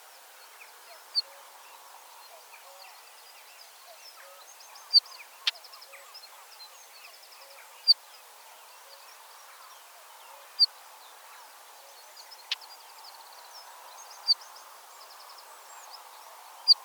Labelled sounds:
Northern Wheatear (Oenanthe oenanthe)
- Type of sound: alarm call